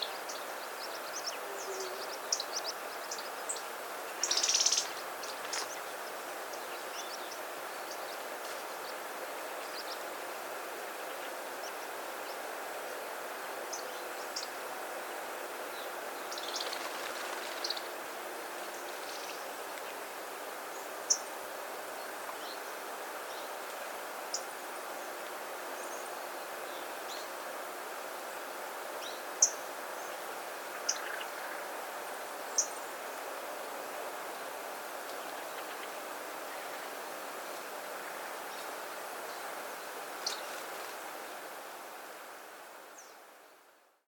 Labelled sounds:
Yellowhammer (Emberiza citrinella)
- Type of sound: call